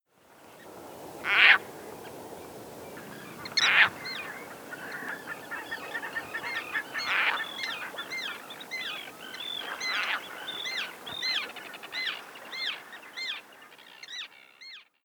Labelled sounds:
Caspian Tern (Hydroprogne caspia)
- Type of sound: call
- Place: Uutela, Helsinki, Uusimaa, Finland
- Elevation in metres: 0
- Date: 2020-04-30 08:00